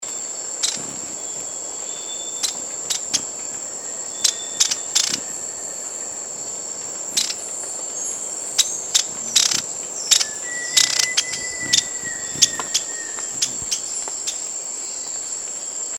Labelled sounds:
Bronze-tailed Plumeleteer (Chalybura urochrysia)
- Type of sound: flight call
- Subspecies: urochrysia
- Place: Reserva Ecologica Cotacachi-Cayapas, Esmeraldas, Ecuador
- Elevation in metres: 60
- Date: 2007-04-01 07:53
- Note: Flight calls and wing whirs from a male inside primary lowland rainforest